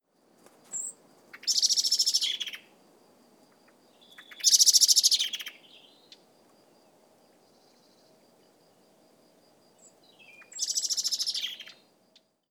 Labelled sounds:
Common Blackbird (Turdus merula)
- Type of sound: call, flight call
- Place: Gramat, Lot, Occitanie, France
- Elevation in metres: 300
- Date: 2021-04-14 16:20